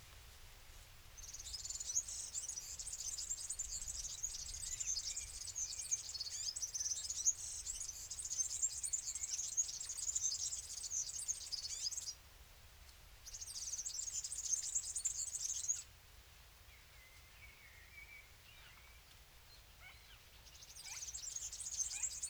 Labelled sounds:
European Serin (Serinus serinus)
- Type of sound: song